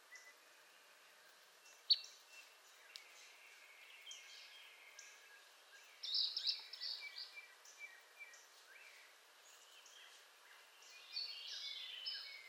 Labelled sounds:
Northern Tufted Flycatcher (Mitrephanes phaeocercus)
- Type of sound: call